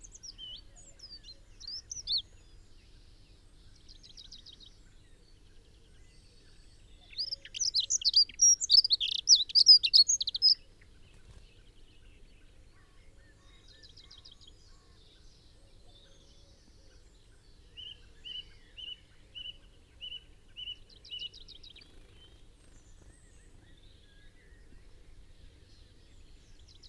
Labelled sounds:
Dunnock (Prunella modularis)
- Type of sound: song